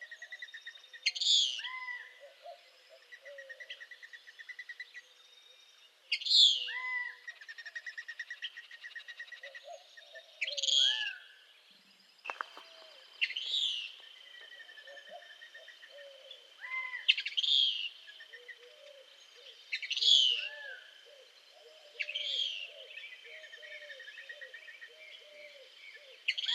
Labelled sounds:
Thick-billed Kingbird (Tyrannus crassirostris)
- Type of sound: call